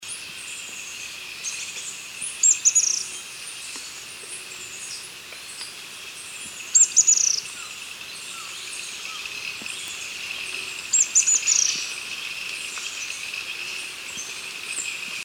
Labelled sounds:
Black-capped Tyrannulet (Phyllomyias nigrocapillus)
- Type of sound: song
- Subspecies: nigrocapillus
- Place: Pichincha: Tandayapa ridge 3 km SSW Tandayapa, Ecuador
- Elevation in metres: 2300
- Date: 1993-09-22 06:45